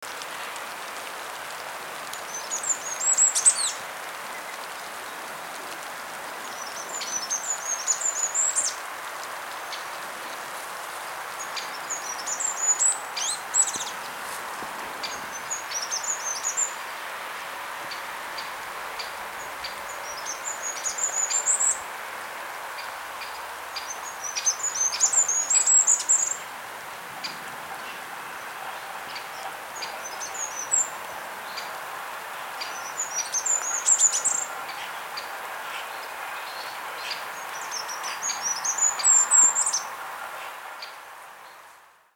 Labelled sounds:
Goldcrest (Regulus regulus)
- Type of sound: song
- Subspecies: regulus
- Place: Old Woking, Surrey, England, United Kingdom
- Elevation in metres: 20